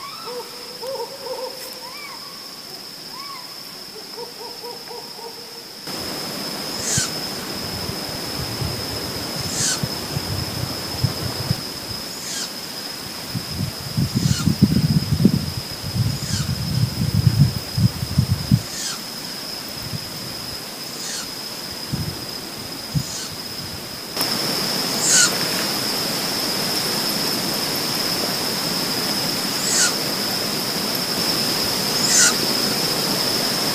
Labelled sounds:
Omani Owl (Strix butleri)
- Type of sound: call
- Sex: male
- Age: juvenile
- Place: North Dead Sea, Israel
- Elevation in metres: 20
- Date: 2015-05-31 01:00
- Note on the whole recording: all recordings were done using IPhone 6 and transformed to MP3 on computer, fledglings age is about 40 days no professional equipment was used, exact location canceled for safety reasons the Species Hume's Owl refers to a bird from different regions, this bird now called Desert Owl - Strix Hadorami see article Kirwan et al 2015 Multiple lines of evidence confirm that Hume’s Owl Strix butleri (A. O. Hume, 1878) is two species, with description of an unnamed species. Z